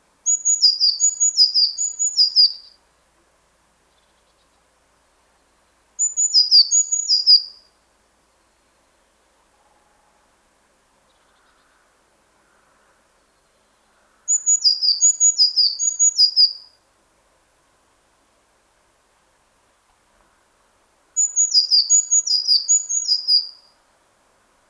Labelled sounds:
Eurasian Blue Tit (Cyanistes caeruleus)
- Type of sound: song